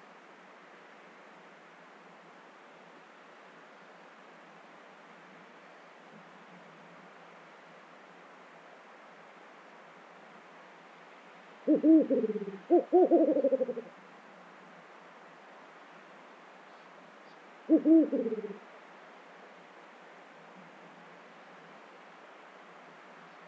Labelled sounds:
Lesser Horned Owl (Bubo magellanicus)